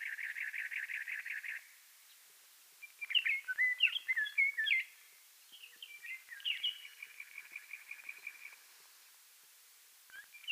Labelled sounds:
Scott's Oriole (Icterus parisorum)